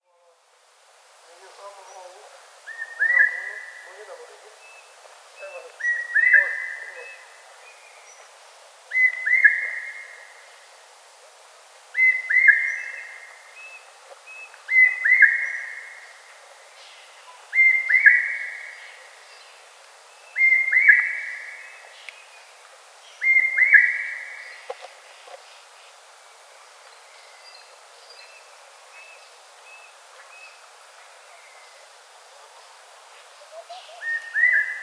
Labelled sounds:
Large Hawk-Cuckoo (Hierococcyx sparverioides)
- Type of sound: song
- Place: Mount Victoria, Myanmar
- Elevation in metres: 1800
- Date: 2013-04-16 18:30
- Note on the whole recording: Mile 0, Natmataung National Park